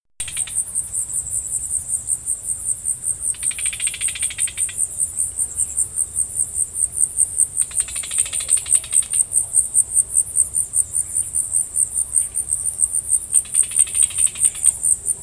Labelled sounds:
Yellow-crowned Gonolek (Laniarius barbarus)
- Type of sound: call
- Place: Mognori, West Gonja, Northern Region, Ghana
- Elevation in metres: 130
- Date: 2019-11-08 17:30